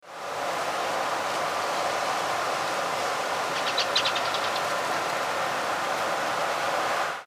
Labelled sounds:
Ring Ouzel (Turdus torquatus)
- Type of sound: call, flight call, nocturnal flight call
- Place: Montpellier, Hérault, Occitanie, France
- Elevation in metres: 40
- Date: 2024-04-03 03:36